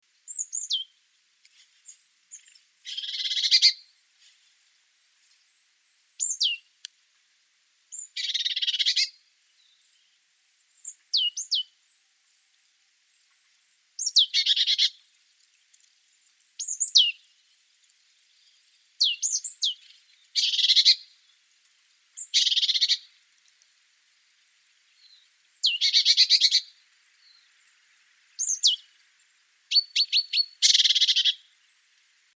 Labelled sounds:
Great Tit (Parus major)
- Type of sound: alarm call, imitation
- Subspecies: major
- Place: Gmina Białowieża (near Białowieża), hajnowski, podlaskie, Poland
- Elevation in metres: 180
- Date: 2018-01-07 14:00